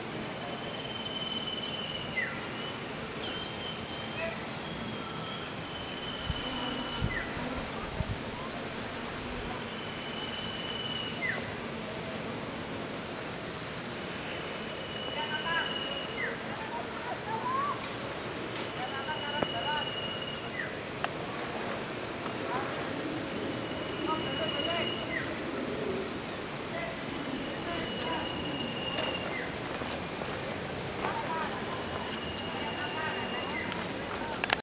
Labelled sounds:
Common Iora (Aegithina tiphia)
- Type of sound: song